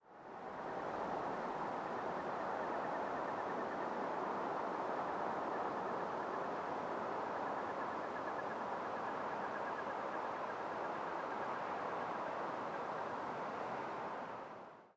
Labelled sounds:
Common Goldeneye (Bucephala clangula)
- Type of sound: nocturnal flight call
- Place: Tartu, Tartu City, Tartu maakond, Estonia
- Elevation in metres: 70
- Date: 2020-04-08 23:30